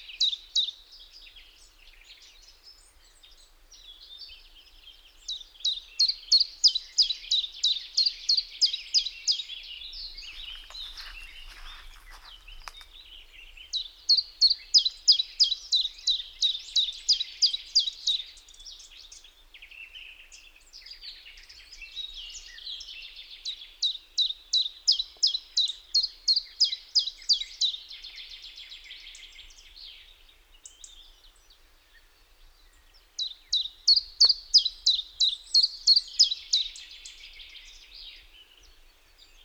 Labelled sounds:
Common Chiffchaff (Phylloscopus collybita)
- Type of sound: song